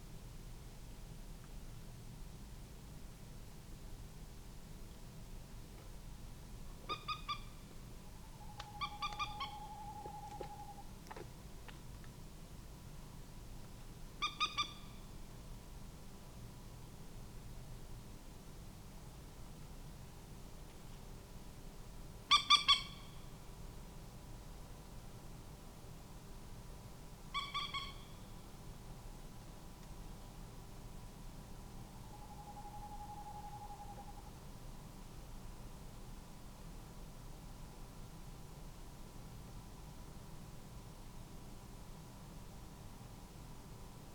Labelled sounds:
Common Moorhen (Gallinula chloropus)
- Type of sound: call